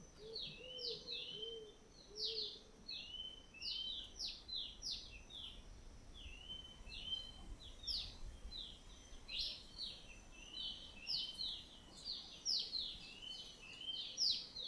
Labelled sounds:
Long-tailed Triller (Lalage leucopyga)
- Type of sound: call
- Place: Nusemetu conservation area, Vanuatu
- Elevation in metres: 240
- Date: 2020-09-20 07:00